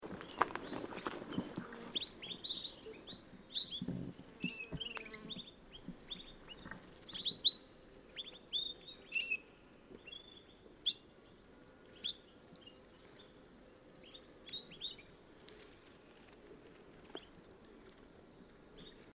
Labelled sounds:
Yemen Linnet (Linaria yemenensis)
- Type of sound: call
- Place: السودة, Abha, Aseer Province, Saudi Arabia
- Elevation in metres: 2800
- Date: 2022-08-17 12:30